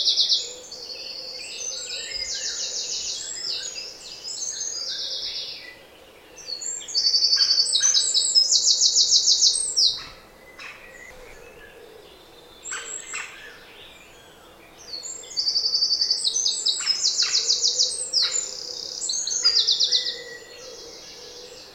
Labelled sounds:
European Green Woodpecker (Picus viridis)
- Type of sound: call